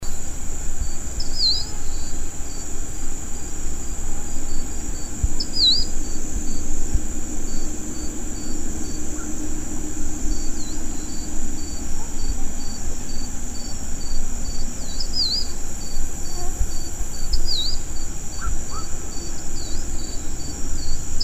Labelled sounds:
Spot-tailed Nightjar (Hydropsalis maculicaudus)
- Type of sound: song
- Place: Colombia, Valle del Cauca, Municipio de Andalucía, Corregimiento Campo Alegre, Finca Charco de Oro, Humedal La Bolsa
- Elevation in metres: 900
- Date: 2010-03-13 19:00